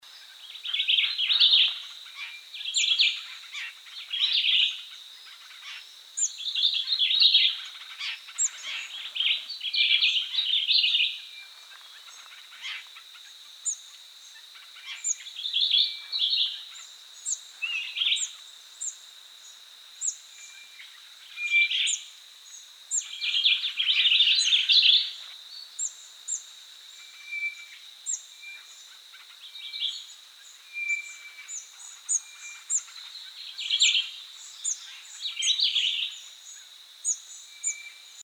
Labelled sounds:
Red-faced Woodland Warbler (Phylloscopus laetus)
- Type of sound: song
- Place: Echuya Central Forest Reserve, Kabale, Western Region, Uganda
- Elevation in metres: 2400
- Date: 2015-02-25 07:09